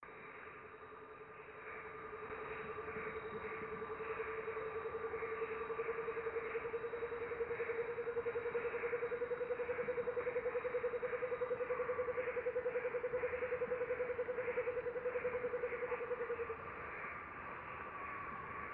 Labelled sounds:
White-fronted Scops Owl (Otus sagittatus)
- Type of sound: song
- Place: Kaeng Krachan National Park, Ban Krang, KM 15-18, Phetchaburi, Thailand
- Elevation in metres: 320
- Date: 2015-02-02 05:30